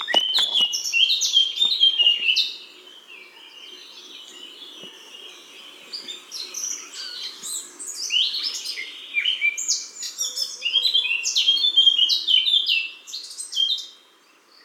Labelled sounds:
Eurasian Blackcap (Sylvia atricapilla)
- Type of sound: song